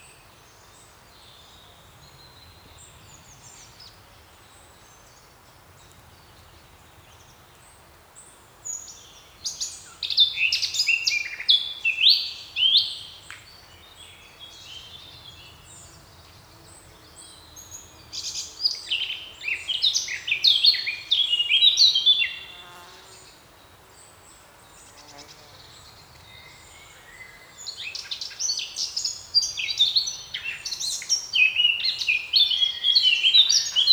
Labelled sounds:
Eurasian Blackcap (Sylvia atricapilla)
- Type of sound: song